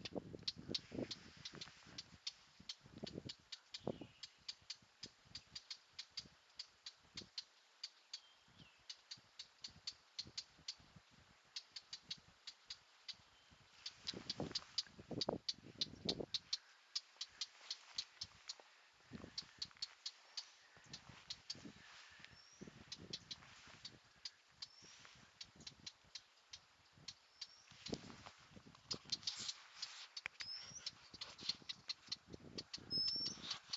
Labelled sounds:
Thick-billed Warbler (Arundinax aedon)
- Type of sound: call